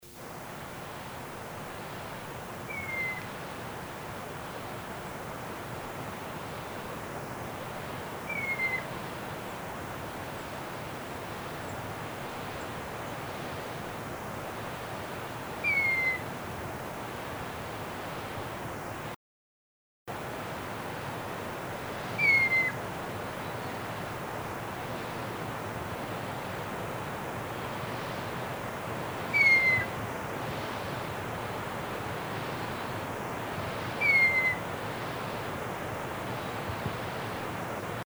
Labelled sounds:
Rufous-faced Antpitta (Grallaria erythrotis)
- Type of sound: call
- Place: Bolivia La Paz: Sayani, Zongo Valley, Bolivia
- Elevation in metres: 2600
- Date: 1987-04-10